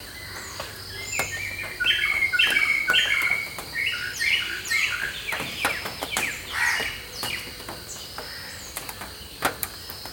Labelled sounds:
Bronzed Drongo (Dicrurus aeneus)
- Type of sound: call, song
- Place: Mallapuzhassery, Pathanamthitta, Kerala, India
- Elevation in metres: 10
- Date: 2019-10-13 06:30